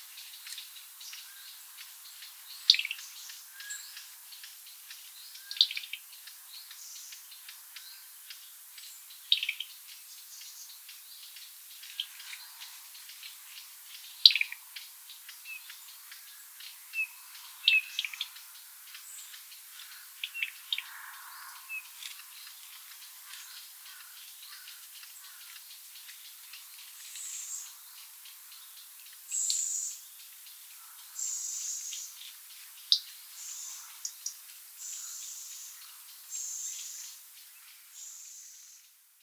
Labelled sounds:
European Robin (Erithacus rubecula)